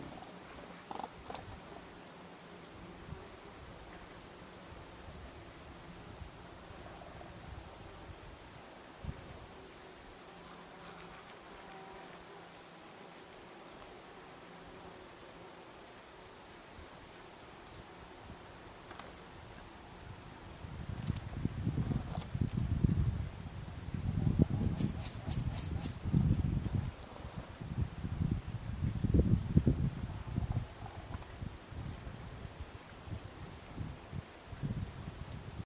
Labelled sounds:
Tit-like Dacnis (Xenodacnis parina)